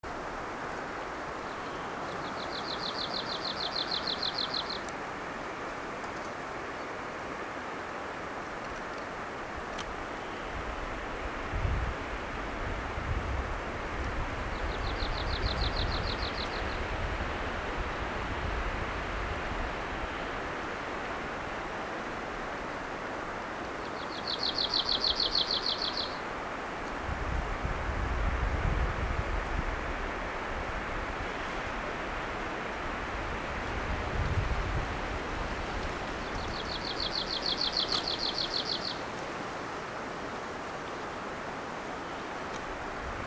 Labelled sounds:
Arctic Warbler (Phylloscopus borealis)
- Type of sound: song
- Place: Momskiy Natsional'nyy Ulus, Sakha Republic, Russian Federation
- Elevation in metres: 420
- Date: 2021-06-17 08:00